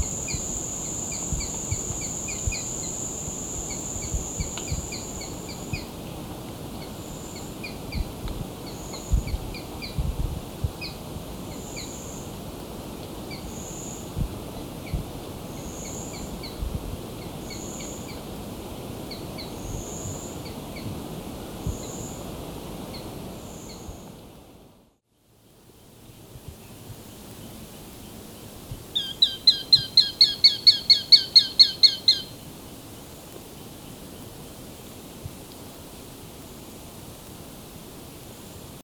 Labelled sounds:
Plain-breasted Hawk (Accipiter ventralis)
- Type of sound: call